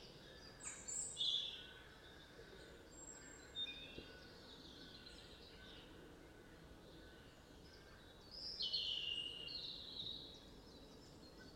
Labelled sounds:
European Green Woodpecker (Picus viridis)